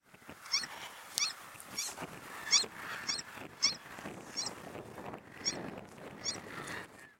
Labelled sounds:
Red-legged Kittiwake (Rissa brevirostris)
- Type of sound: flight call
- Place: St. Paul Island, Alaska, United States
- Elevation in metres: 100
- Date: 2012-08-27 18:21
- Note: A group of three individuals, but I don't know how many of them were calling. Heavily edited to reduce wind noise